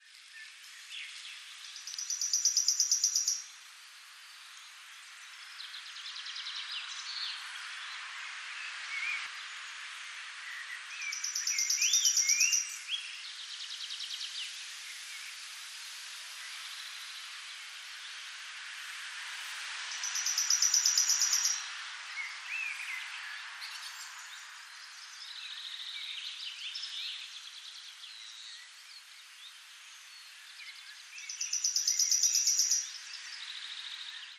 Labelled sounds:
Yellowhammer (Emberiza citrinella)
- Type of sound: song, variation
- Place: Ravensburg (near Schlier), Tübingen, Baden-Wurttemberg, Germany
- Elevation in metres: 600
- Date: 2013-06-20 13:30